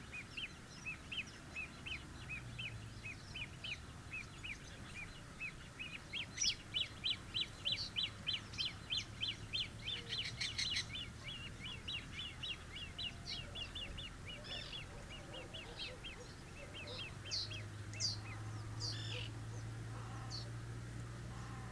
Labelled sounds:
Common Tern (Sterna hirundo)